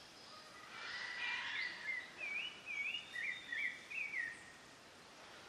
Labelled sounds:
Pale-breasted Thrush (Turdus leucomelas)
- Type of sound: song
- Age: adult
- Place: Núcleo da VALE - Carajás, Parauapebas-PA, Pará, Brazil
- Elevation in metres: 650
- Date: 2023-09-06 11:05
- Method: in the hand